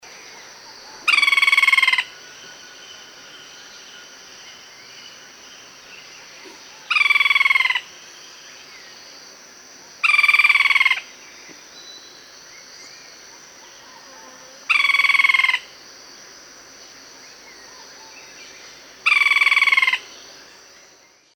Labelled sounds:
Chestnut-crowned Foliage-gleaner (Automolus rufipileatus)
- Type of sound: song
- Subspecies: rufipileatus
- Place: Serra dos Carajás. Grota Funda road, Brazil
- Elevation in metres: 240
- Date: 2005-10-25 07:42
- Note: Terra firme forest. In viny tangle in low midstory